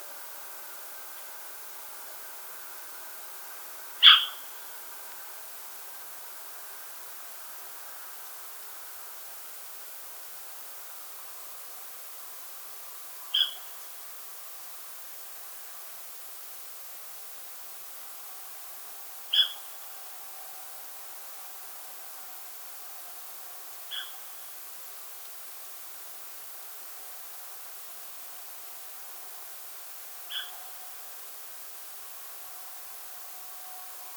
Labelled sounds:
Little Owl (Athene noctua)
- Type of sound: song
- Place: Arnhem, Arnhem, Gelderland, Netherlands
- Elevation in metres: 10
- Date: 2019-09-16 01:51